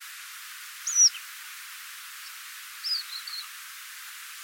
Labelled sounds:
Red-throated Pipit (Anthus cervinus)
- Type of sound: flight call
- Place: Parnassia, Netherlands
- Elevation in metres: 10
- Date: 2014-10-13 10:00